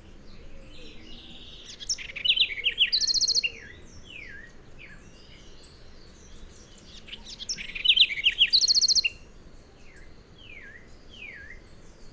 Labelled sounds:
House Wren (Troglodytes aedon)